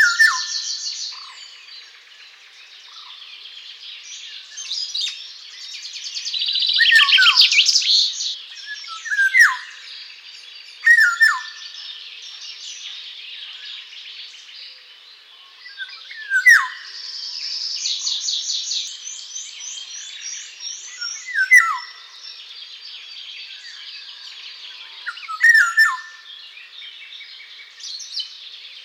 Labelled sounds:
Eurasian Golden Oriole (Oriolus oriolus)
- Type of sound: song